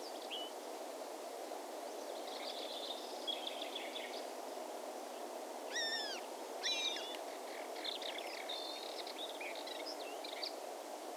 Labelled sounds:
Montagu's Harrier (Circus pygargus)
- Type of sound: call